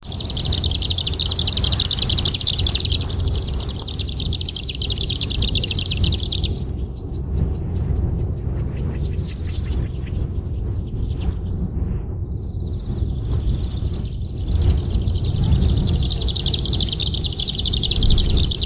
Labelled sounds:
Marsh Grassbird (Helopsaltes pryeri)
- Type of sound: song
- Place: Sasagawa Station (near Tonosho), Chiba Prefecture, Japan
- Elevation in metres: 0
- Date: 2014-08-24 10:30